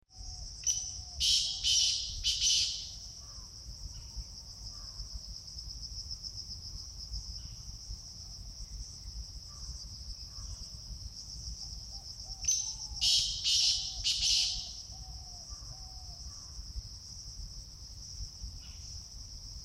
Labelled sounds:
Black Francolin (Francolinus francolinus)
- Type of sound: call
- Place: 20, 000 Lake, Barandabhar Corridor Forest, Chitwan, Nepal
- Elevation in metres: 200
- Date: 2016-07-09 09:30